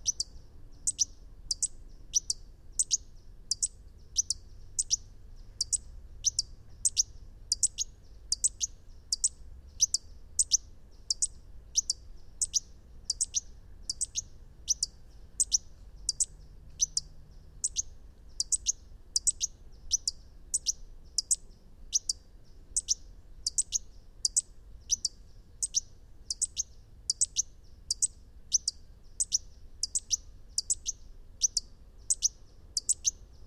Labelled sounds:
Mexican Violetear (Colibri thalassinus)
- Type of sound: song